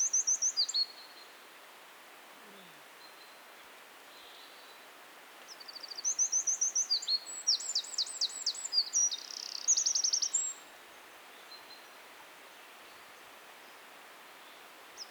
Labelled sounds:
Eurasian Wren (Troglodytes troglodytes)
- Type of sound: song